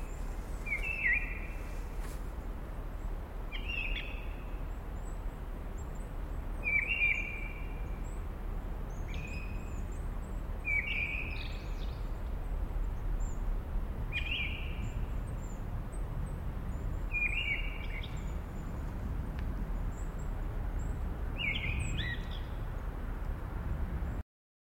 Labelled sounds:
Mistle Thrush (Turdus viscivorus)
- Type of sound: song